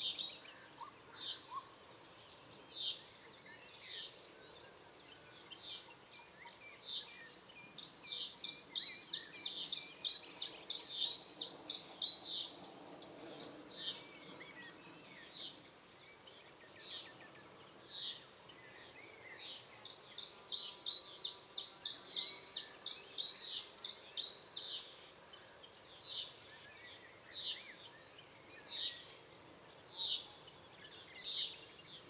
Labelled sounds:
Common Chiffchaff (Phylloscopus collybita)
- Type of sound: song